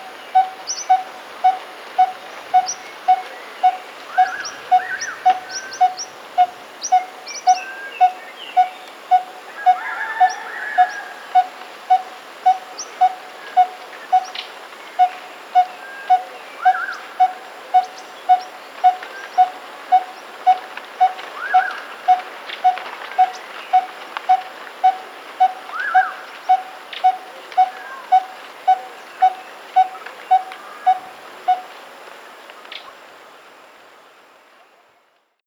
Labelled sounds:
Coppersmith Barbet (Psilopogon haemacephalus)
- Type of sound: song